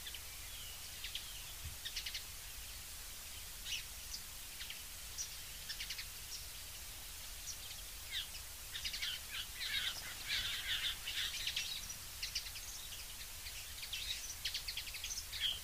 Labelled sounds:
Common Linnet (Linaria cannabina)